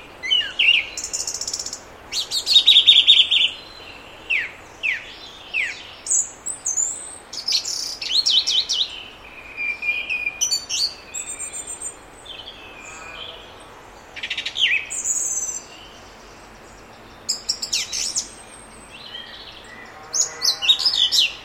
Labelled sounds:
Song Thrush (Turdus philomelos)
- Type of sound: song